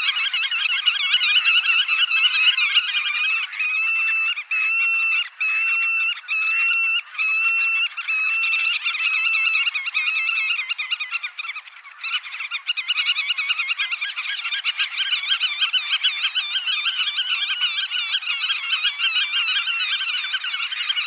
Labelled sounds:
Black-tailed Godwit (Limosa limosa)